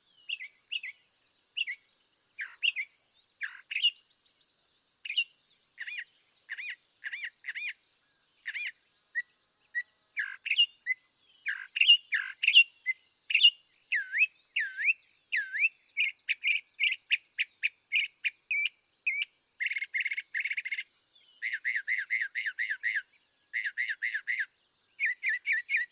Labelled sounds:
Northern Mockingbird (Mimus polyglottos)